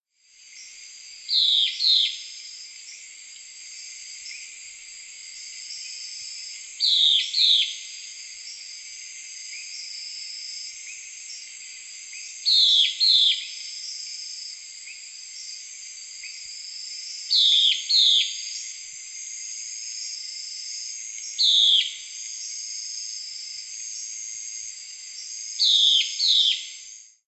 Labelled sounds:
Euler's Flycatcher (Lathrotriccus euleri)
- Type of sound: song
- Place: Pilcopata area, Madre de Dios, Peru
- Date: 2009-07-20 16:00
- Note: ID certainty 100%. (Archiv. tape 541 side A track 169 seq. A)